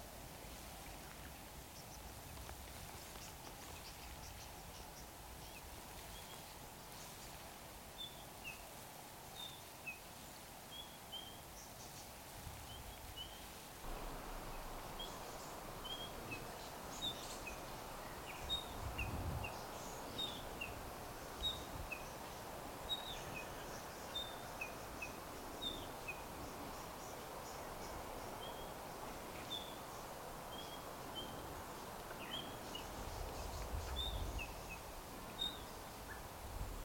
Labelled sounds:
Spotted Pardalote (Pardalotus punctatus)
- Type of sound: call